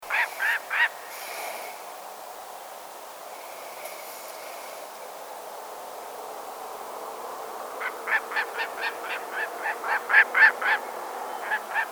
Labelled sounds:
Gyrfalcon (Falco rusticolus)
- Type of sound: flight call
- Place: Denali Wilderness Within Denali National Park, Denali, Alaska (approx location), United States
- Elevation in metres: 600
- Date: 2015-05-29 10:21
- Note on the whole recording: Pair of birds presumably in the vicinity of a nest - one adult passed food to another in flight during the calling period